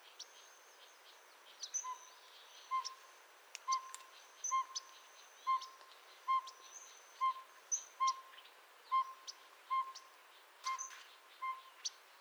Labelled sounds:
Northern Pygmy Owl (Glaucidium californicum)
- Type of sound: song